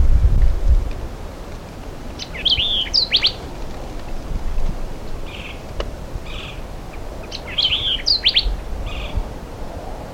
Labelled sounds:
White-eyed Vireo (Vireo griseus)
- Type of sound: song